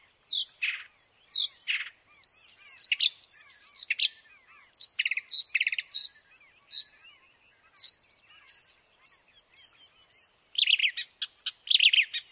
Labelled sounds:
Marsh Warbler (Acrocephalus palustris)